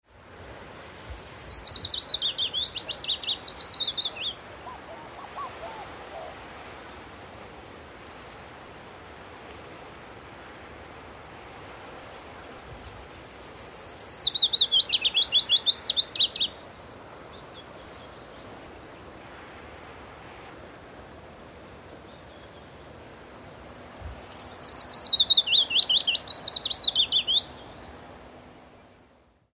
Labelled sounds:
Willow Warbler (Phylloscopus trochilus)
- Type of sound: song
- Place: Zeereep k36, Meijendel, Wassenaar, ZH, Netherlands
- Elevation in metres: 12
- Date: 2011-05-09 09:15
- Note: [52.134, 4.315]